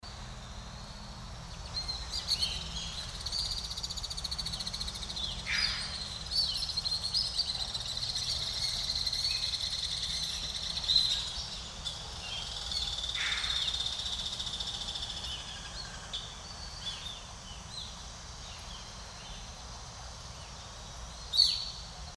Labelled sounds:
Alpine Swift (Tachymarptis melba)
- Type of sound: call, flight call
- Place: Nororma (near Archidona), Málaga, Andalucía, Spain
- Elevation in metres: 800
- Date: 2018-08-19
- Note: Llamadas de las aves que entran a dormir en una cueva ubicada en un monte con bosque mediterráneo